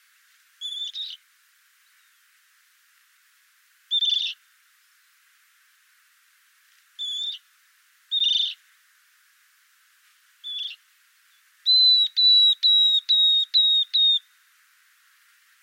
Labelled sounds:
Northern Beardless Tyrannulet (Camptostoma imberbe)
- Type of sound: call, song
- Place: Tubac, Santa Cruz County, Arizona, United States
- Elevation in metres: 950
- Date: 2015-03-22 12:00